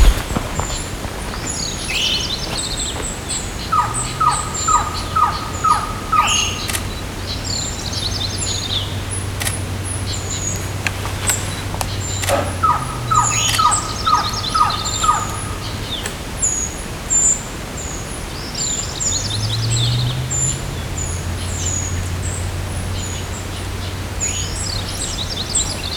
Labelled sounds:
Aztec Thrush (Ridgwayia pinicola)
- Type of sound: call
- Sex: male
- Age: adult
- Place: Mesa Campanero, Yécora, Sonora, Mexico
- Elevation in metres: 2100
- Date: 2022-08-08 07:00
- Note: Adult pair seen first, then playback used to bring closer for photo and audio documentation of this rare species